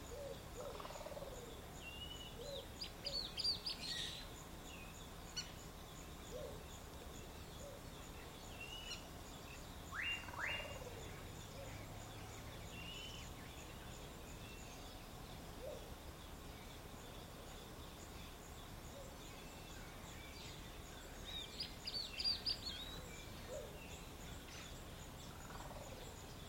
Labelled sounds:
Little Bee-eater (Merops pusillus)
- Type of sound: call, song
- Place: Buffalo Springs and Samburu Reserves, Isiolo, Kenya
- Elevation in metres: 850
- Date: 2015-04-05 08:30